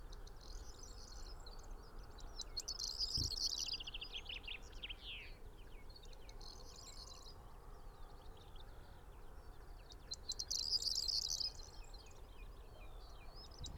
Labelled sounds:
Corn Bunting (Emberiza calandra)
- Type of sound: song
- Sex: male
- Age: adult
- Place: Ryedale District, (near Helperthorpe), North Yorkshire, England, United Kingdom
- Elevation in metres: 90
- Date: 2020-03-26 06:33
- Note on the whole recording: Corn bunting song ... parabolic with dpa 4060s on tripod to MixPre3 ... not filtered ... background noise